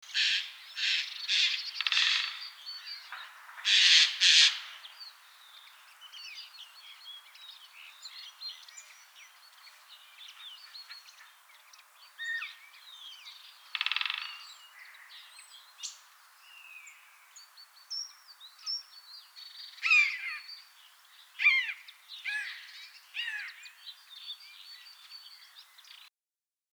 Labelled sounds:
Eurasian Jay (Garrulus glandarius)
- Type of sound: alarm call, call, imitation
- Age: adult
- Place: Hagenheim/Hofstetten, Landsberg am Lech, Oberbayern, Bayern, Germany
- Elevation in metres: 700
- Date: 2020-02-22 11:08
- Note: edge forest/fields, where a big flock of Common Linnets still are as winter guests. Three types of calls: alarm call (at the beginning), special social call at 00:12, imitation calls of Common Buzzard. Short cut of XC531104